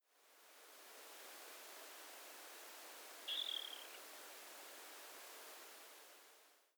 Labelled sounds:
Water Rail (Rallus aquaticus)
- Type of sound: flight call, nocturnal flight call
- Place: Tychy Hetmańska (near Tychy), Tychy, śląskie, Poland
- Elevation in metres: 260
- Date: 2020-05-01 02:40
- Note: Nocturnal recording in the city, high pass filter 1500 Hz 6 dB, ZOOM H1n